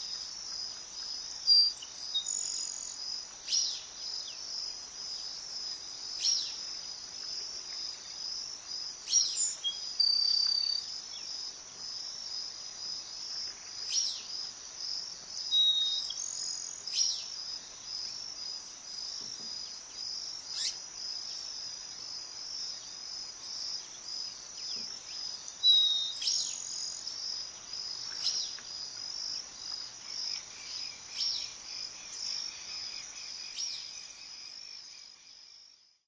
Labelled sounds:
Grassland Sparrow (Ammodramus humeralis)
- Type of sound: song